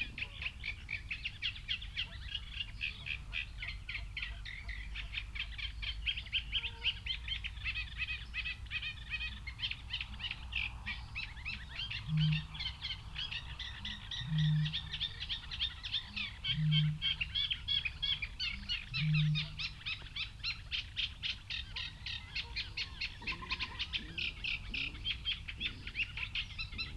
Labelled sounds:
Eurasian Bittern (Botaurus stellaris)
- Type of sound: song